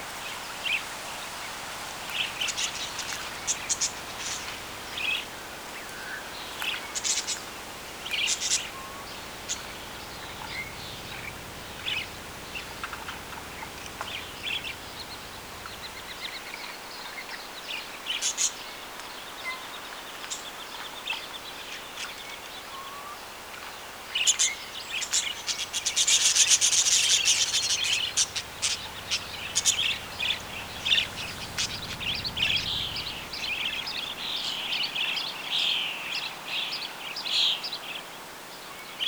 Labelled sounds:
Budgerigar (Melopsittacus undulatus)
- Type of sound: call, flight call
- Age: adult
- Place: Baldina, The Regional Council of Goyder, South Australia, Australia
- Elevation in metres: 280
- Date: 2022-10-08 08:15
- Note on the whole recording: 12 birds foraging on the ground. Noisy and conspicuous. Took flight with louder chatter and settled in a distant tree. EDITS: Highpass filter 250hrz to 126b. Wind noise attenuated to 10.0 db and the fundamental recovery to 5.8